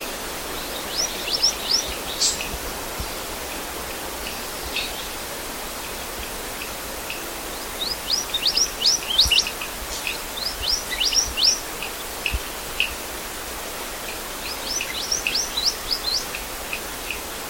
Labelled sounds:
Orange Minivet (Pericrocotus flammeus)
- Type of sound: call, song
- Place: Horton Plains, Sri Lanka
- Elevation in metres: 2100
- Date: 2014-12-13 09:00